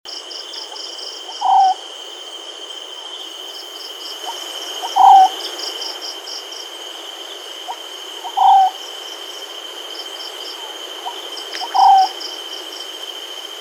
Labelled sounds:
Oriental Scops Owl (Otus sunia)
- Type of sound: song
- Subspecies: modestus
- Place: Wild Grass Resort, Chidiya Tapu, South Andaman, Andaman and Nicobar Islands, India
- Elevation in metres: 30
- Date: 2015-01-01 19:00
- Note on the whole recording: Same as XC213909. Perched low down on forest edge in response to playback. Clear night with 3/4 moon